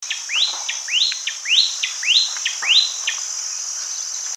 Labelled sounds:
Red-faced Cisticola (Cisticola erythrops)
- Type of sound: call
- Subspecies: nyasa
- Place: Dzalamyama - s of lodge nr dambo, Central Region, Malawi
- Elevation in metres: 1200
- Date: 2015-12-12 09:12